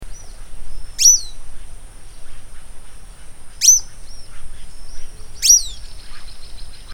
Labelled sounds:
Social Flycatcher (Myiozetetes similis)
- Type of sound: call
- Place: Reserva Ecológica de Guapi Açu (REGUA), RJ, Brazil
- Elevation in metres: 30
- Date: 2014-09-05 12:30